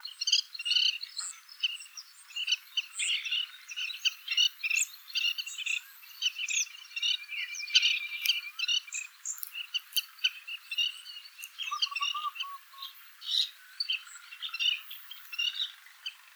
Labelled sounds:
Oriental Pratincole (Glareola maldivarum)
- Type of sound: flight call
- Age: adult
- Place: Thap Yao (near Bangkok), Lat Krabang, Krung Thep Maha Nakhon, Thailand
- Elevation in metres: 0
- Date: 2024-02-28 11:15